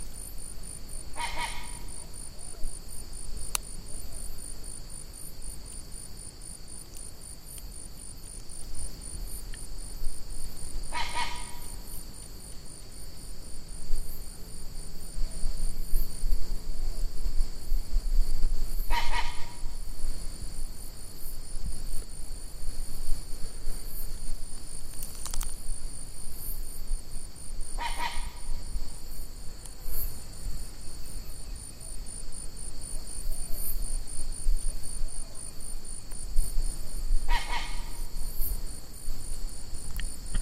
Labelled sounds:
Halmahera Paradise-crow (Lycocorax pyrrhopterus)
- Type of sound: call
- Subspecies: morotensis
- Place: Jalan Logging Besar, East Morotai, Morotai Island, North Maluku, Indonesia
- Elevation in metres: 800
- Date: 2014-07-06 13:44
- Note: Same bird as XC195361. Loud double-note call, presumed to be alarm call. At the edge of logged / primary forest